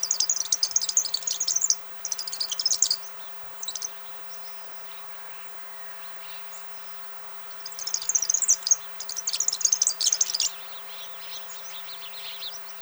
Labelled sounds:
Common Grasshopper Warbler (Locustella naevia)
- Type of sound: song
- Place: Oostpunt, Vlieland, Friesland, Netherlands
- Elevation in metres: 5
- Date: 2013-09-21 07:30